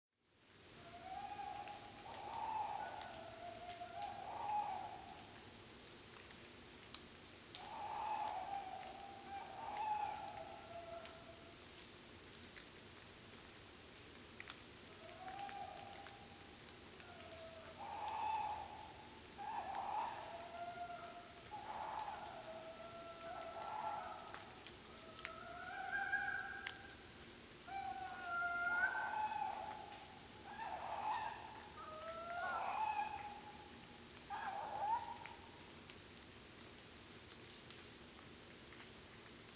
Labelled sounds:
Tawny Owl (Strix aluco)
- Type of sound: call, song
- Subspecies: willkonskii
- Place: Ziarat, Golestan Province, Iran
- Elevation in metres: 1200
- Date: 2022-04-27 04:15
- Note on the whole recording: High-pass filtered. ls-5 + stereo clippy em272